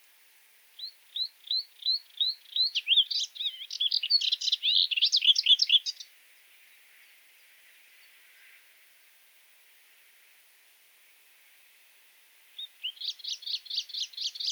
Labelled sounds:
Melodious Warbler (Hippolais polyglotta)
- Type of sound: song